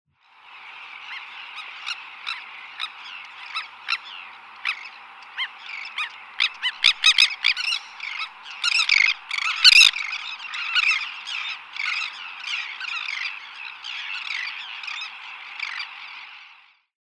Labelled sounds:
Elegant Tern (Thalasseus elegans)
- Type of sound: flight call
- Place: Bolsa Chica Ecological Preserve, Huntington Beach, Orange County, California, United States
- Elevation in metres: 0
- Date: 2015-04-07 06:46
- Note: terns near colony heading to and from ocean